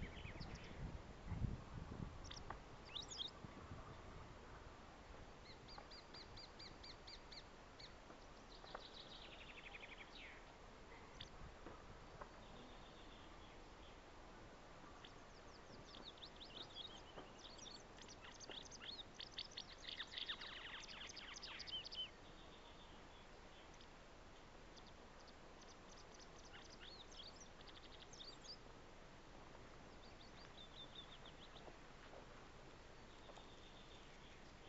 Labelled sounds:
White Wagtail (Motacilla alba)
- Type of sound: song